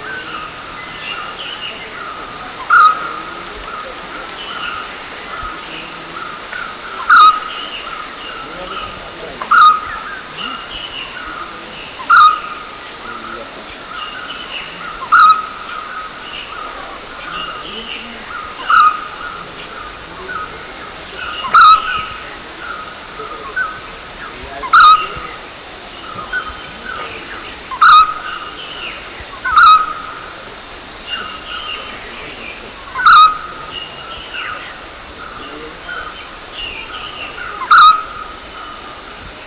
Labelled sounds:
Yellow-fronted Barbet (Psilopogon flavifrons)
- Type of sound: song